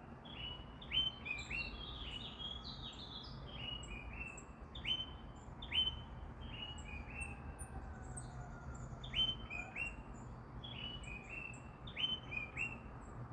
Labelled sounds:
Tufted Titmouse (Baeolophus bicolor)